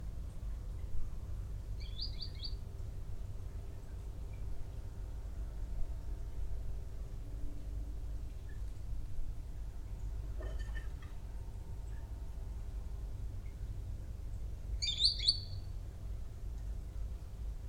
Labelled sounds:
Green Sandpiper (Tringa ochropus)
- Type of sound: flight call, nocturnal flight call
- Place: Moeskroen, Henegouwen, Waals Gewest, Belgium
- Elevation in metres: 30
- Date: 2021-03-01 00:45